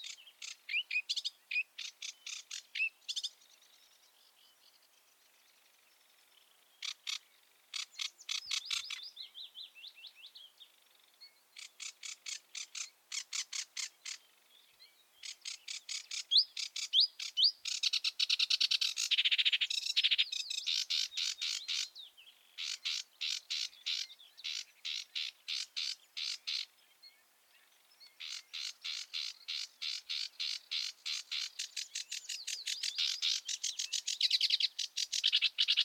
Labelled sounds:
Sedge Warbler (Acrocephalus schoenobaenus)
- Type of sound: song